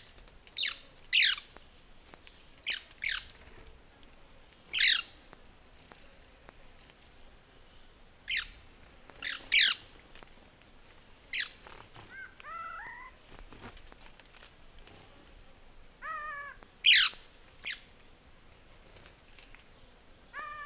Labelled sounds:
White-bearded Manakin (Manacus manacus)
- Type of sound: call